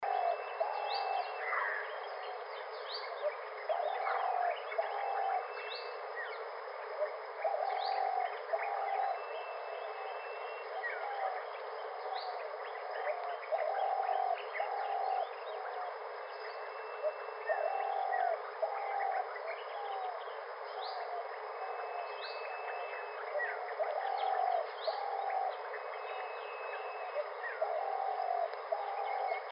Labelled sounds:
Spotted Dove (Spilopelia chinensis)
- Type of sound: call
- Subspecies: suratensis
- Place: Kalapet, Villupuram, Tamil Nadu, India
- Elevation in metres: 30
- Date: 2014-08-12 17:00
- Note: Was the recording modified significantly? No Habitat: Degraded Scrub Forest